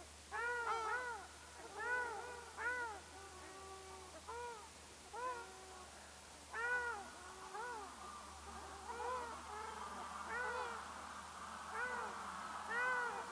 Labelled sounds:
Ruddy Shelduck (Tadorna ferruginea)
- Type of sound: call